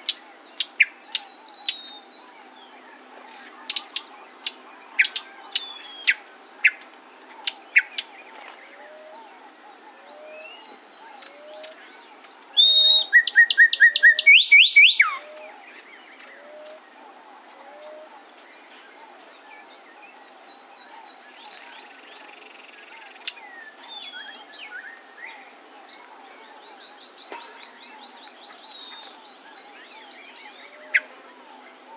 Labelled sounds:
Banded Wren (Thryophilus pleurostictus)